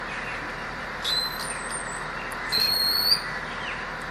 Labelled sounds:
Giant Cowbird (Molothrus oryzivorus)
- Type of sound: song
- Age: adult
- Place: Hotel Colonial Iguaçu - Foz do Iguaçu, Paraná, Brazil
- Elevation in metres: 200
- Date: 2023-11-19 7:43
- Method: in the hand